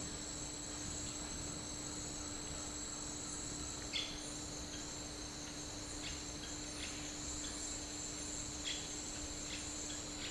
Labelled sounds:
Ochre-bellied Flycatcher (Mionectes oleagineus)